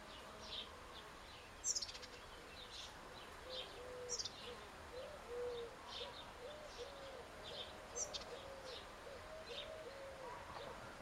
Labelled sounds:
Spotted Flycatcher (Muscicapa striata)
- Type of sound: song